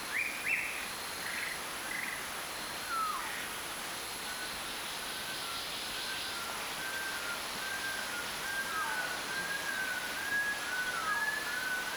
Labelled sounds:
Barred Long-tailed Cuckoo (Cercococcyx montanus)
- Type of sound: song